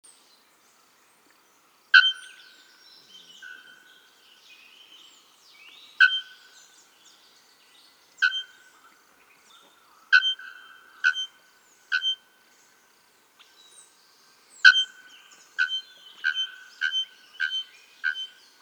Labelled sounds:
Bare-throated Bellbird (Procnias nudicollis)
- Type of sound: song
- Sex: male
- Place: Serra do Mar State Park. Santa Virgínia, Brazil
- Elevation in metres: 900
- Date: 2001-10-26 10:18
- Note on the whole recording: montane forest - male in full adult plumage, c.500m away on top of a bare tree on top of a hill